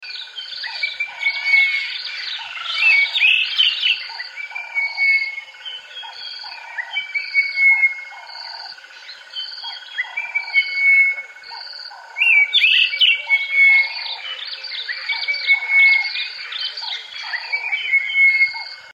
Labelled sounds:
Orange-breasted Bushshrike (Chlorophoneus sulfureopectus)
- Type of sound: Song
- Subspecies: similis
- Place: Kruger NP, South Africa
- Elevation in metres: 300
- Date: 2009-12-24 6:17